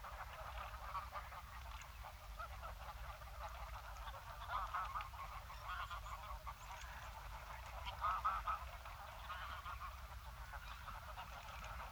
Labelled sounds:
Greylag Goose (Anser anser)